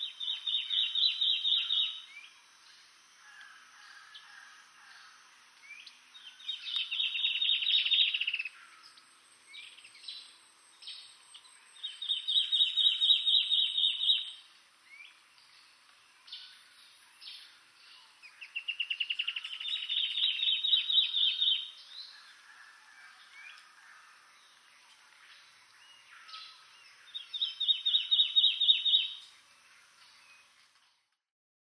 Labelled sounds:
Lemon-chested Greenlet (Hylophilus thoracicus)
- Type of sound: song